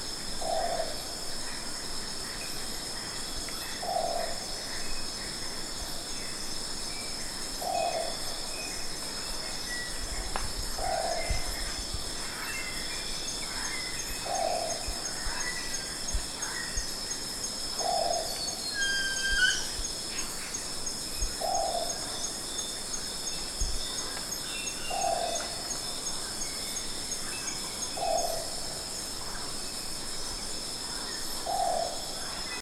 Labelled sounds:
West Solomons Owl (Athene jacquinoti)
- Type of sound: song